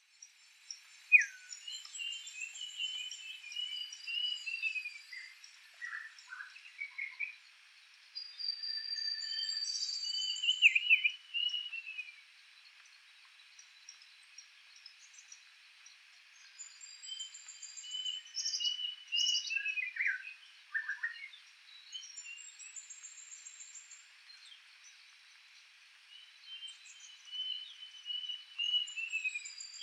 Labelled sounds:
Common Iora (Aegithina tiphia)
- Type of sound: call
- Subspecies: philipi
- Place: Nong Khiaw, Luang Prabang, Laos
- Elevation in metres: 400
- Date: 2022-04-13 07:15